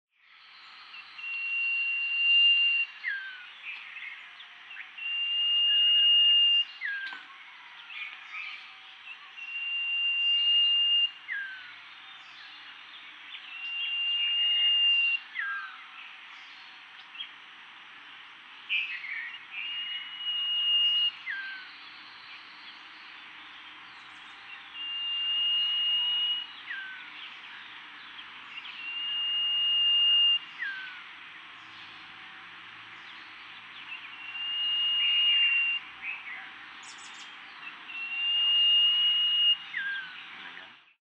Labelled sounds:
Common Iora (Aegithina tiphia)